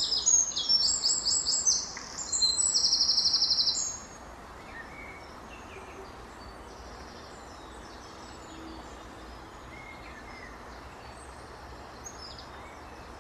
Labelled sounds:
Eurasian Wren (Troglodytes troglodytes)
- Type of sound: song